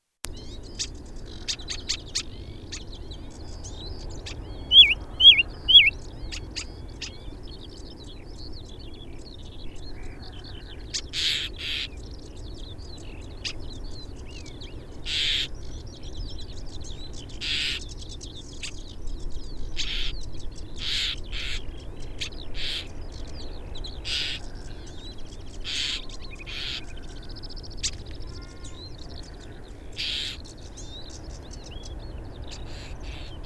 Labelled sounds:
Common Starling (Sturnus vulgaris)
- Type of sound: call
- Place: Argyll and Bute, Scotland, United Kingdom
- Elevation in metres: 20
- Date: 2018-06-22 09:30